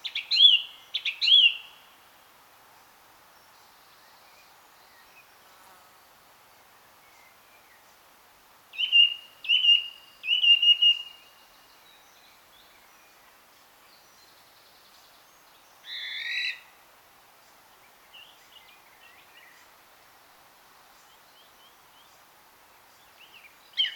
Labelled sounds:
Song Thrush (Turdus philomelos)
- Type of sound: song